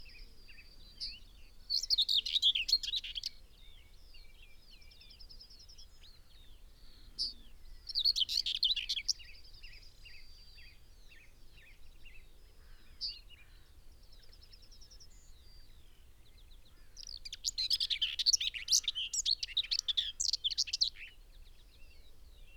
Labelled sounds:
Common Whitethroat (Curruca communis)
- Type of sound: song
- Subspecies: communis
- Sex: male
- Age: adult
- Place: Ryedale District, North Yorkshire, England, United Kingdom
- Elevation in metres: 90
- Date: 2020-07-10 07:57